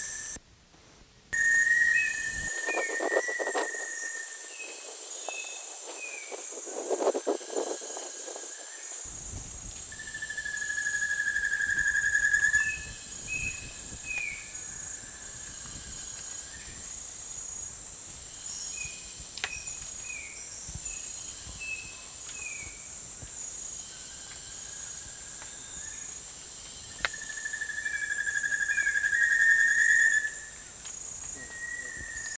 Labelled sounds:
Black-headed Antthrush (Formicarius nigricapillus)
- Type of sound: song